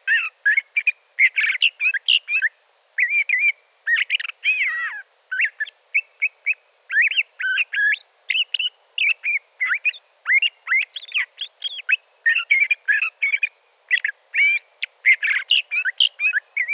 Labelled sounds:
LeConte's Thrasher (Toxostoma lecontei)
- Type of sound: song